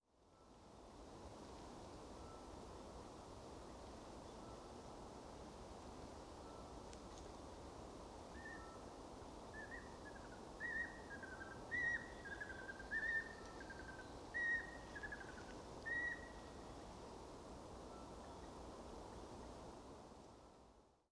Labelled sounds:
Eurasian Pygmy Owl (Glaucidium passerinum)
- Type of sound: song
- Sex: female
- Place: Dresden, Sachsen, Germany
- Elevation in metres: 260
- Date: 2023-02-09 17:32
- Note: male & female heard at the same location, background contains hooting of another different male